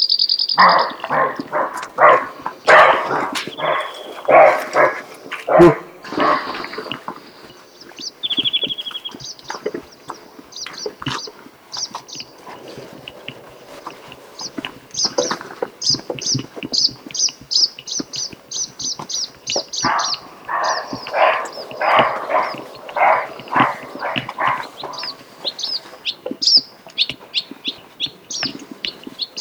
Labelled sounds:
Sedge Warbler (Acrocephalus schoenobaenus)